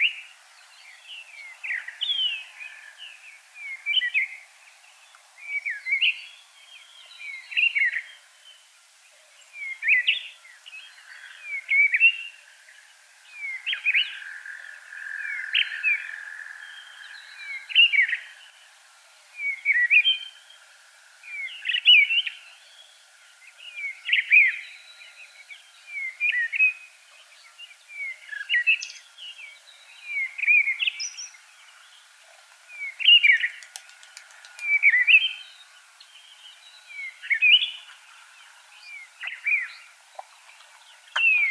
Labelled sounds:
Cape Robin-Chat (Cossypha caffra)
- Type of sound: call